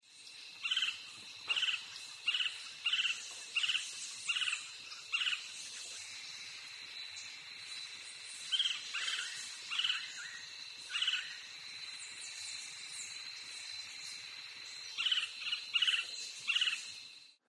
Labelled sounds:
Black-cheeked Woodpecker (Melanerpes pucherani)
- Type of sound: song
- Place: Bosawas, Nicaragua
- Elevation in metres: 0